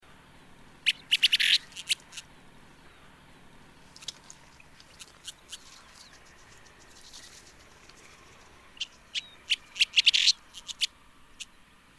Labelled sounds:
Two-banded Plover (Charadrius falklandicus)
- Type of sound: song
- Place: Pali Aike entrance road, XII Region, Chile
- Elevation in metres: 150
- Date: 2011-10-27 07:30
- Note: natural vocalization; song from one of a pair given immediately after landing near the other individual